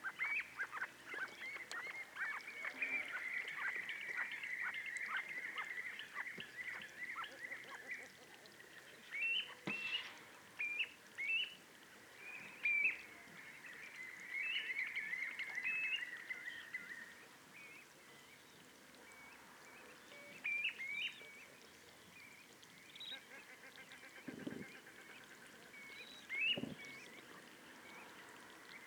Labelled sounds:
Common Ringed Plover (Charadrius hiaticula)